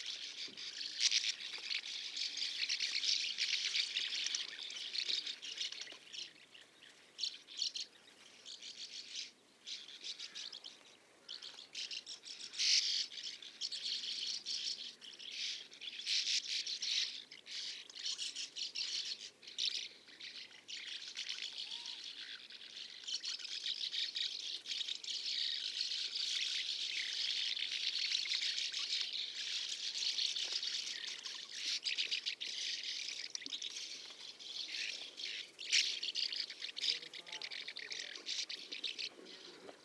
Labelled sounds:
Pale Martin (Riparia diluta)